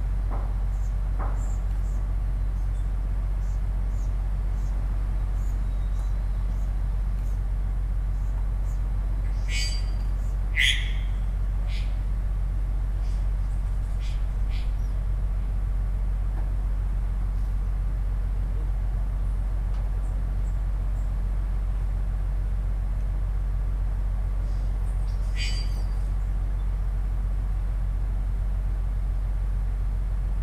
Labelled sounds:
Three-wattled Bellbird (Procnias tricarunculatus)
- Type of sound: song